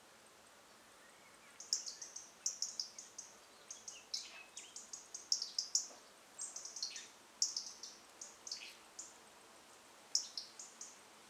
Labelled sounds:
European Robin (Erithacus rubecula)
- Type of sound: call